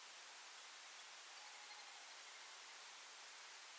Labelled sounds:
Little Grebe (Tachybaptus ruficollis)
- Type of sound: nocturnal flight call
- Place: Augan, Morbihan, Bretagne, France
- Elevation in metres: 90
- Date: 2020-04-02 23:30